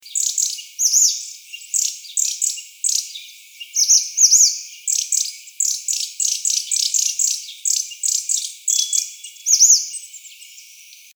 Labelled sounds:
Black-throated Bushtit (Aegithalos concinnus)
- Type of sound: call
- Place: Sanming Shi, Fujian Sheng, China
- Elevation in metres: 1000
- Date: 2021-04-05 07:20